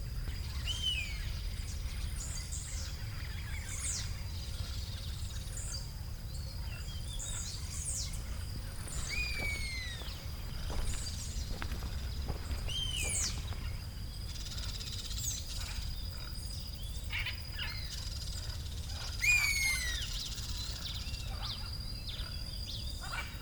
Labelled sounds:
Grey-lined Hawk (Buteo nitidus)
- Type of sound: call, duet, song
- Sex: male
- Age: adult
- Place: Reserva do Setor Sítio de Recreio Caraíbas-Goiânia, Goiás, Brazil
- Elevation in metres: 750
- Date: 2023-01-24 7:26
- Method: in the hand